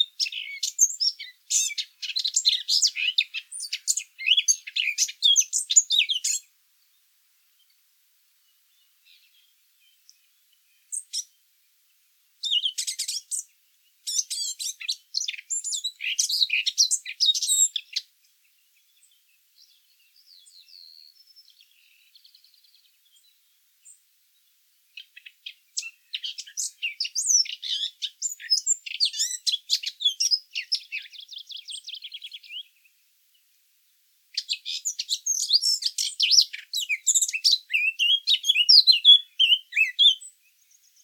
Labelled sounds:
Eurasian Blackcap (Sylvia atricapilla)
- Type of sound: song